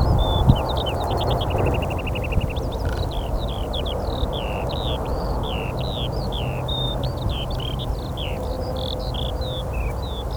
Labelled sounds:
Eurasian Skylark (Alauda arvensis)
- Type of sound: song